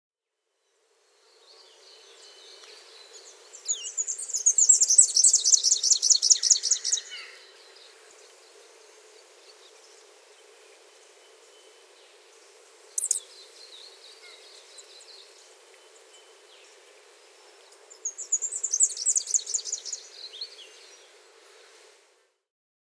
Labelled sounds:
Superb Fairywren (Malurus cyaneus)
- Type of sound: call, song
- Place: Lune River, Huon Valley Council, Tasmania, Australia
- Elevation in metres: 50
- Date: 2020-11-17 07:30